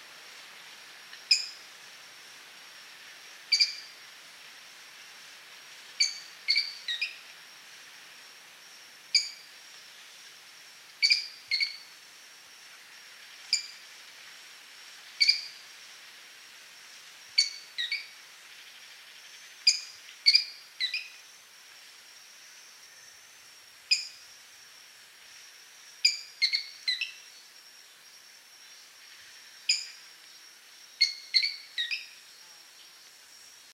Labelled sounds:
White-bellied Tody-Tyrant (Hemitriccus griseipectus)